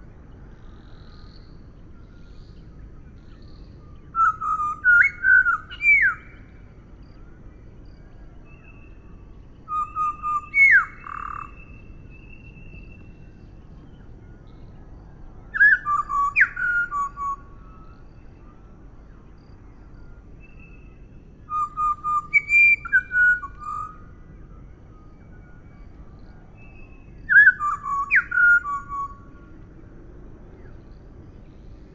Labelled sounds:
Pied Butcherbird (Cracticus nigrogularis)
- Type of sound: song